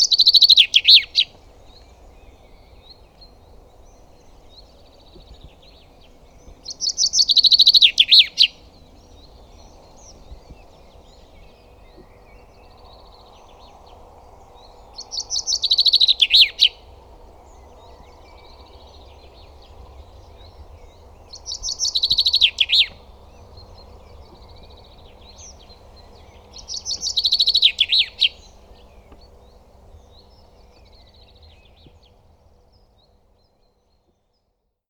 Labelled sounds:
Common Chaffinch (Fringilla coelebs)
- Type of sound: song